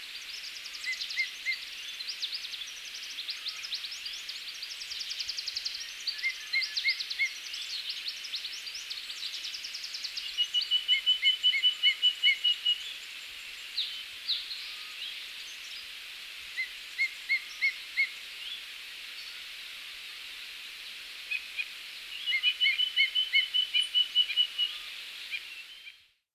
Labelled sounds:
Rufous-breasted Antpitta (Grallaricula leymebambae)
- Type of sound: song